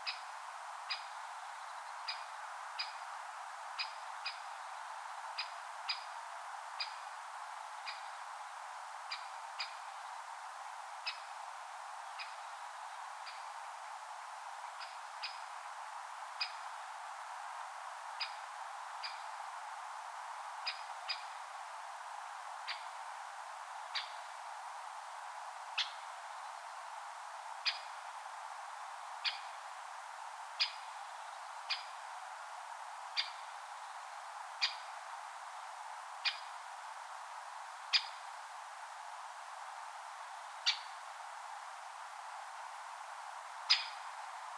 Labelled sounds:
Great Spotted Woodpecker (Dendrocopos major)
- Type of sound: call